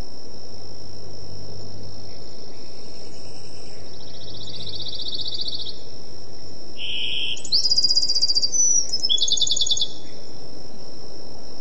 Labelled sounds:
Bachman's Sparrow (Peucaea aestivalis)
- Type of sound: song